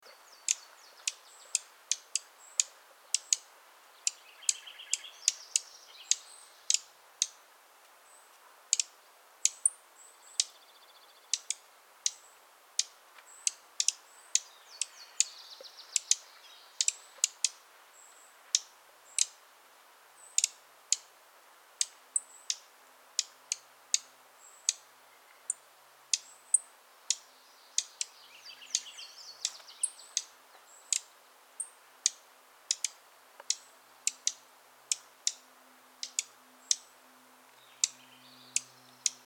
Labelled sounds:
Dark-eyed Junco (Junco hyemalis)
- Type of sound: call
- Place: Keenes Horse Camp/ Muddy Meadows Area, Skamania County, Washington, United States
- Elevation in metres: 1300
- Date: 2015-06-17 09:33